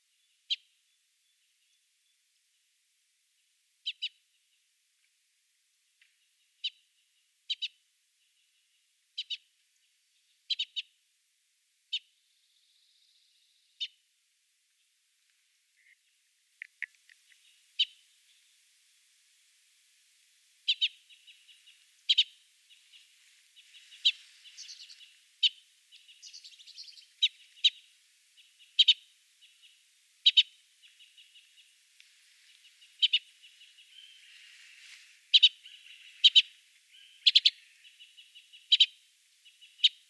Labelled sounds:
Hispaniolan Crossbill (Loxia megaplaga)
- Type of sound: call
- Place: Zapoten, Dominican Republic
- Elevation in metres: 2000
- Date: 2016-03-19 08:00